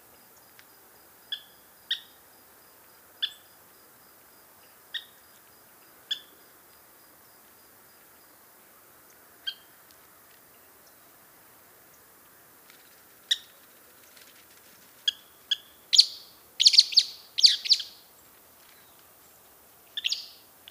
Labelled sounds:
Couch's Kingbird (Tyrannus couchii)